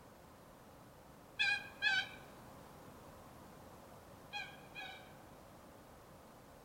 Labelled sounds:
Eurasian Coot (Fulica atra)
- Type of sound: flight call
- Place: Zwijndrecht, Zwijndrecht, Zuid-Holland, Netherlands
- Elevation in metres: 0
- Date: 2019-09-02 02:00